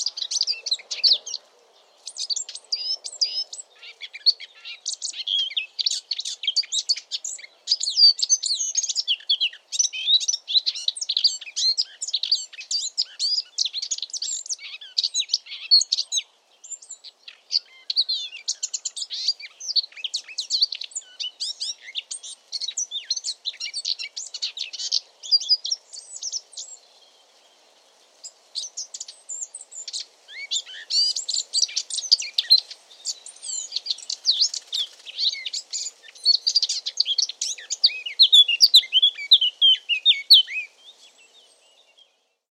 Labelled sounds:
Eurasian Blackcap (Sylvia atricapilla)
- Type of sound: song